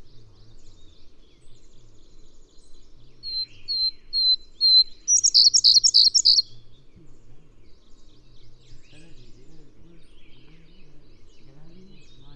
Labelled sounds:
Indian Blue Robin (Larvivora brunnea)
- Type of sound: song